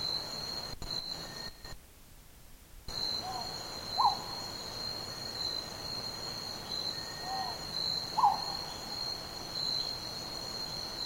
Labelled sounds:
Luzon Hawk-Owl (Ninox philippensis)
- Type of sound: song